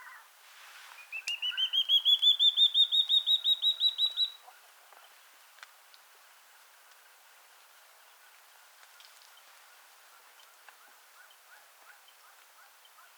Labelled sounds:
Crescent-faced Antpitta (Grallaricula lineifrons)
- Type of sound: song
- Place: Acanama, Loja, Ecuador
- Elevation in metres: 3300
- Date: 2022-02-23 08:30